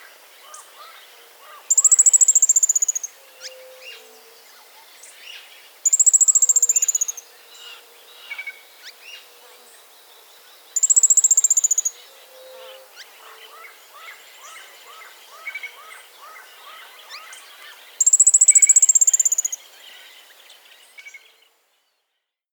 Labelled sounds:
Olivaceous Piculet (Picumnus olivaceus)
- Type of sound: song
- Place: Nilo, Cundinamarca, Colombia
- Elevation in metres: 500
- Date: 2020-05-24 07:00